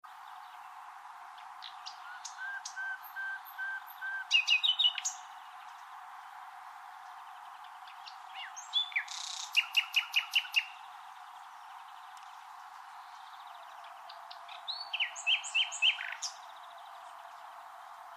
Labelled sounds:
Common Nightingale (Luscinia megarhynchos)
- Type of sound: song
- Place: parque del alamillo, sevilla, andalucía, Spain
- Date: 2015-04-10